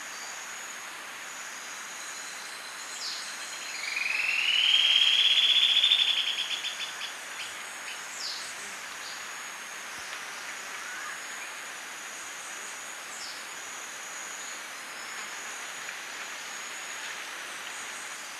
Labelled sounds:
Ceara Woodcreeper (Xiphorhynchus atlanticus)
- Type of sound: song